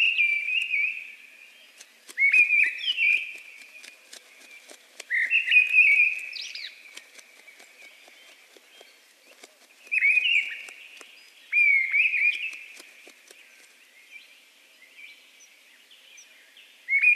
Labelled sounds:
Mistle Thrush (Turdus viscivorus)
- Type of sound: song